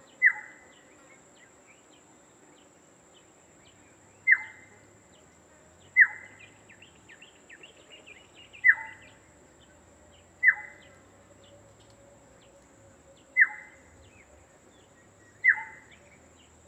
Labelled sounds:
Black-headed Oriole (Oriolus larvatus)
- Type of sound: call